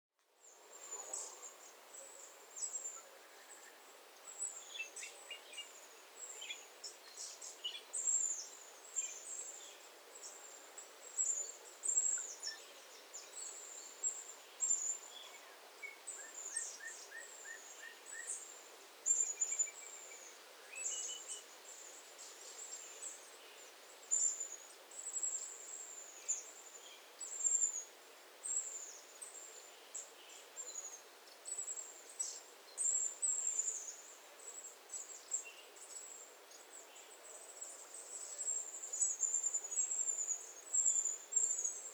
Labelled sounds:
Black-throated Bushtit (Aegithalos concinnus)
- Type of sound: call
- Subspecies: concinnus
- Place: Haiwan Forest Park, Fengxian, Shanghai, China
- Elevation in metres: 0
- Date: 2021-05-30 10:30